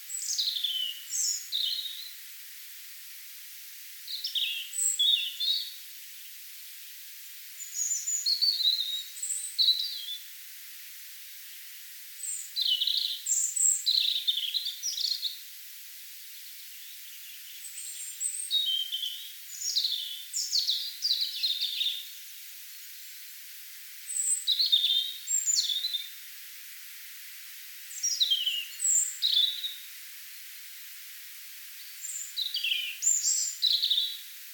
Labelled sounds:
European Robin (Erithacus rubecula)
- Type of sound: song
- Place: Irdning (near Altirdning), Liezen, Steiermark, Austria
- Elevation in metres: 700
- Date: 2023-03-17 08:30